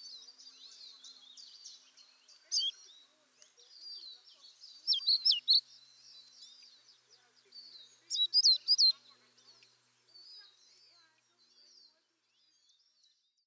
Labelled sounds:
European Pied Flycatcher (Ficedula hypoleuca)
- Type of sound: song